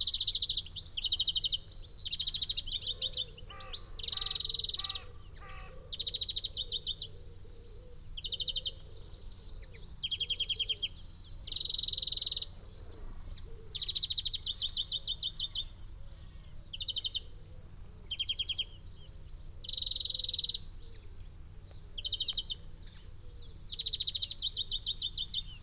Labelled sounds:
European Goldfinch (Carduelis carduelis)